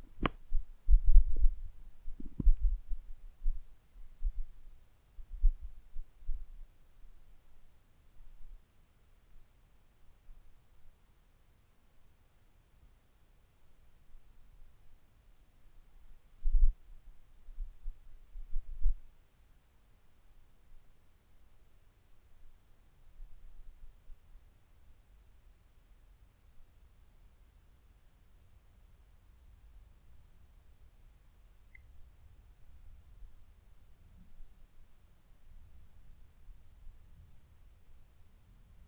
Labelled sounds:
Eurasian Treecreeper (Certhia familiaris)
- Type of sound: call